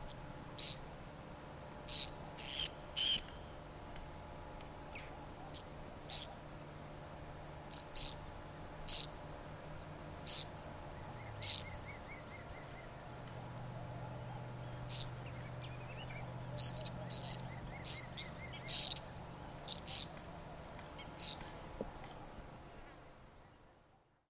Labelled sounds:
Whiskered Tern (Chlidonias hybrida)